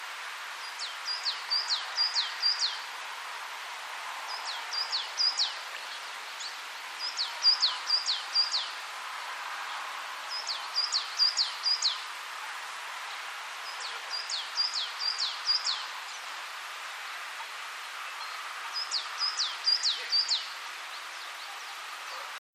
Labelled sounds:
Coal Tit (Periparus ater)
- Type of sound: song
- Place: Ceillac, Hautes-Alpes, Provence-Alpes-Côte d'Azur, France
- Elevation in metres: 1700
- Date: 2020-08-06 08:30